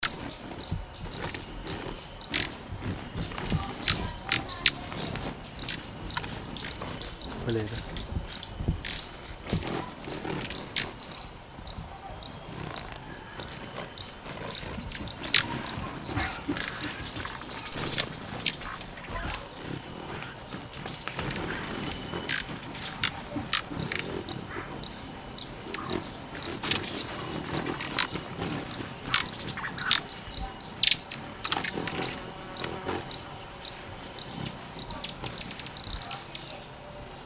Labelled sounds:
Sparkling Violetear (Colibri coruscans)
- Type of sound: song
- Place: El Dorado Lodge, Santa Marta, Magdalena, Colombia
- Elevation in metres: 1900
- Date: 2013-09-11 10:00